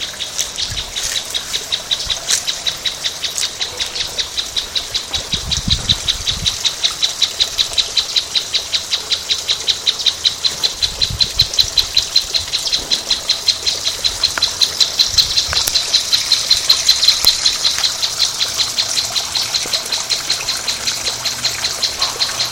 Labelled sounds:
Mouse-colored Tapaculo (Scytalopus speluncae)
- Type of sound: song